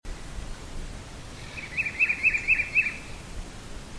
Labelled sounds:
Rufous-browed Peppershrike (Cyclarhis gujanensis)
- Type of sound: song
- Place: Banhado do Maçarico region, Rio Grande, Rio Grande do Sul, Brazil
- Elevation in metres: 9
- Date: 2011-07-08 17:00